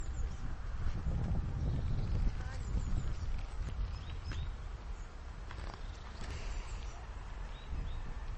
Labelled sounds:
Eurasian Blue Tit (Cyanistes caeruleus)
- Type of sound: call
- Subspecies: caeruleus
- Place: Gmina Kęty (near Kęty), Powiat oświęcimski, Małopolskie, Poland
- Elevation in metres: 280
- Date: 2022-02-10 14:45